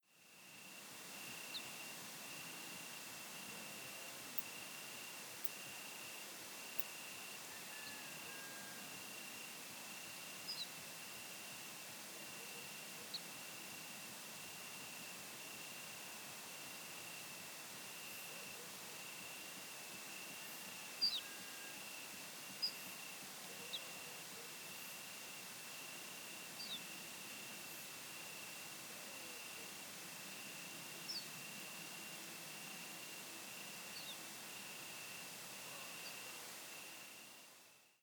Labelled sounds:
Ortolan Bunting (Emberiza hortulana)
- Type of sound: flight call
- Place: Cordes-sur-Ciel, Tarn, Occitanie, France
- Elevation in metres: 280
- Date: 2019-08-30 04:45
- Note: 2 birds at least. NFC - Nocturnal Flight Call. High-pass filtered (500Hz, 6dB), amplified